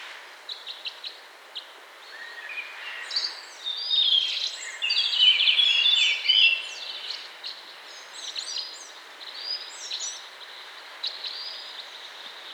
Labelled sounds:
Red Crossbill (Loxia curvirostra)
- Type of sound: call, flight call
- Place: Longchaumois, Jura, Bourgogne Franche-Comté, France
- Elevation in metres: 1400
- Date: 2018-06-27 06:30